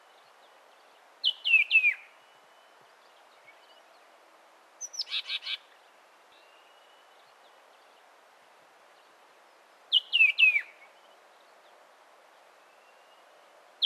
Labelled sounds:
Grey Tit (Melaniparus afer)
- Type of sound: song
- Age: adult
- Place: Emthanjeni Local Municipality, Bo-Karoo, Northern Cape, South Africa
- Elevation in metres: 1400
- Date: 2020-10-16 08:30
- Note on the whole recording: Bird heard singing from some bushes at the base of some rocky outcrops surrounded by open Karoo plains in the early morning in springtime. The second song phase in this recording is their other call. Towards the end this bird combines two song phrases a few times